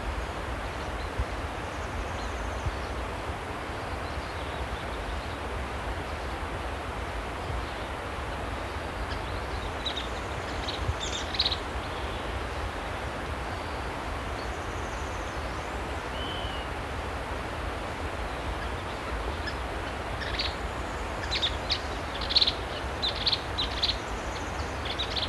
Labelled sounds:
Mouse-colored Tyrannulet (Phaeomyias murina)
- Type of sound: call